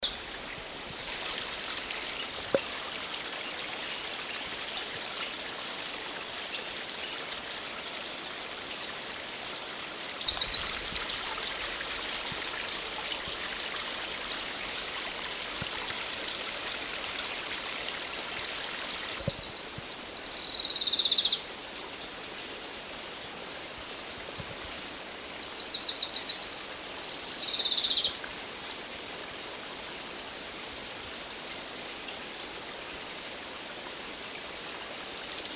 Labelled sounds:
Pale-legged Warbler (Myiothlypis signata)
- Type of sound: call, song
- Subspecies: flavovirens
- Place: Calilegua National Park, Jujuy, Argentina
- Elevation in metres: 900
- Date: 2009-03-13
- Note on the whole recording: Several birds next to a stream at first calling them some song included